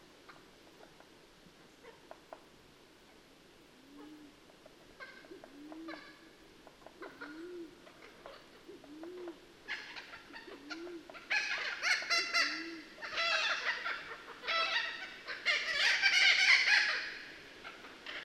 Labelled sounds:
Band-tailed Pigeon (Patagioenas fasciata)
- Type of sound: song